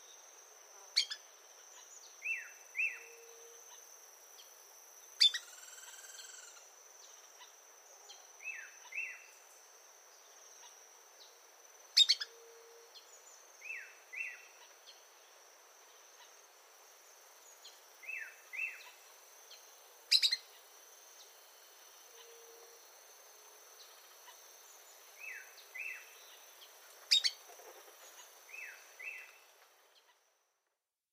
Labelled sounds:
Fork-tailed Tody-Tyrant (Hemitriccus furcatus)
- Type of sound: call
- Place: 6km north of Perequê, RJ, Brazil
- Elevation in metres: 20
- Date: 2015-12-11 08:30